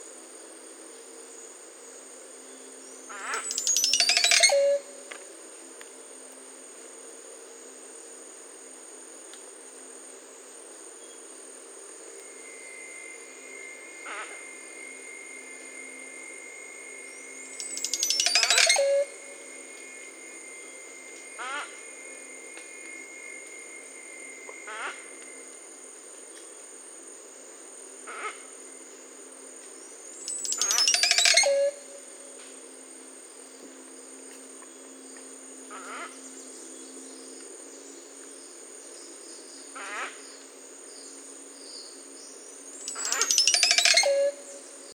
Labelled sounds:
Olive Oropendola (Psarocolius bifasciatus)
- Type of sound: song